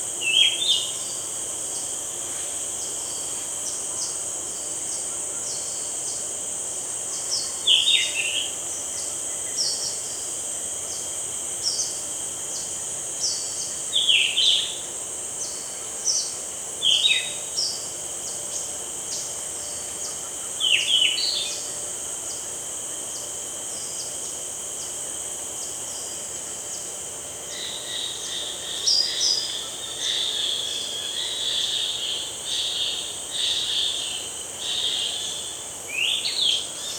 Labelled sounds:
Yellow-rumped Flycatcher (Ficedula zanthopygia)
- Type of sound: subsong